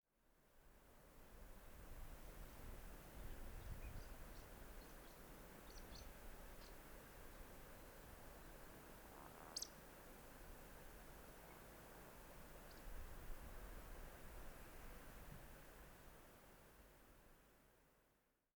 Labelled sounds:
Eurasian Woodcock (Scolopax rusticola)
- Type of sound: call
- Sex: male
- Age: adult
- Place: Rùm, Highland Council, Scotland, United Kingdom
- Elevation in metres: 10
- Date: 2021-04-29 03:35